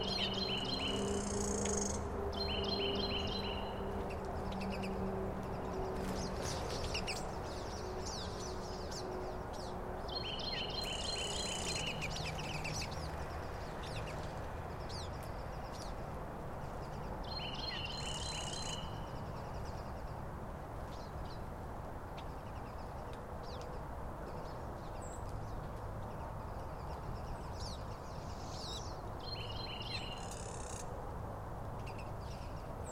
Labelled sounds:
Pine Siskin (Spinus pinus)